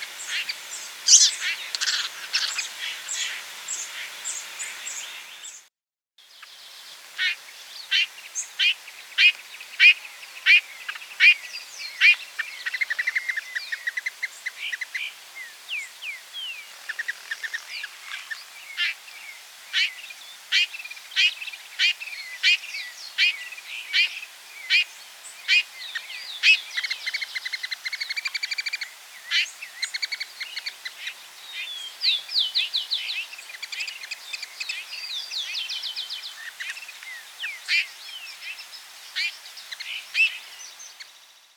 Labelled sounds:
Sharp-tailed Grass Tyrant (Culicivora caudacuta)